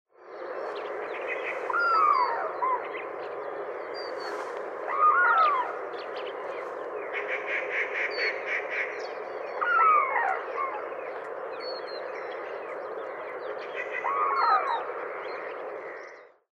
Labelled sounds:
Sarus Crane (Antigone antigone)
- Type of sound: call
- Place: Keoladeo National Park, Bharatpur, Rajasthan, India
- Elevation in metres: 170
- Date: 2019-02-19 07:30
- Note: Call of two distant birds in flight